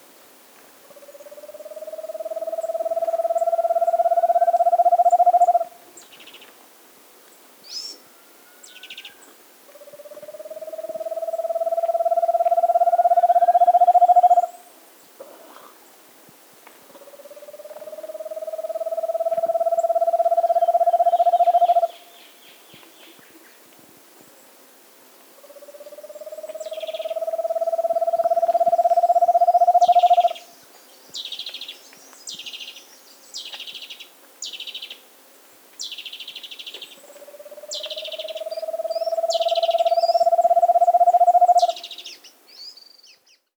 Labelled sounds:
Undulated Antpitta (Grallaria squamigera)
- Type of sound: song
- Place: Las Palmas, Amazonas, Peru
- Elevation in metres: 3200
- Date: 2023-11-30 08:30